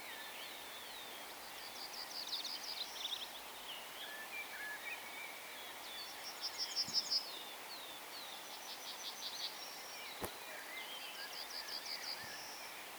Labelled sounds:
Yellowhammer (Emberiza citrinella)
- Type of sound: song